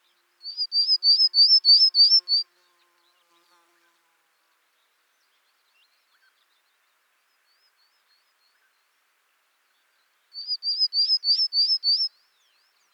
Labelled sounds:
Rosy Pipit (Anthus roseatus)
- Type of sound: song